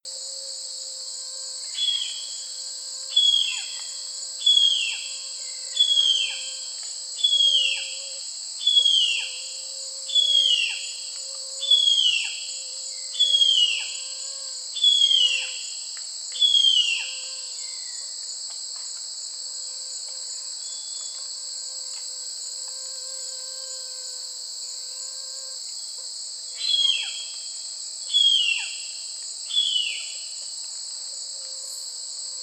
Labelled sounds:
Harpy Eagle (Harpia harpyja)
- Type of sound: begging call
- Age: juvenile
- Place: Reserva Natural Palmarí, Rio Javarí, AM, Brazil
- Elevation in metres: 80
- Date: 2018-10-02 10:00